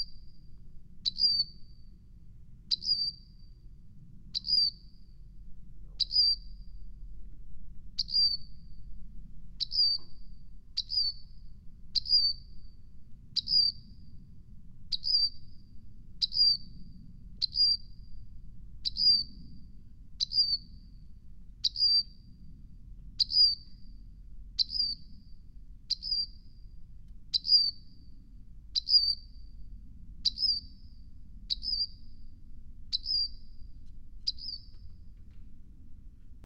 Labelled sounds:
Rock Wren (Salpinctes obsoletus)
- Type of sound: call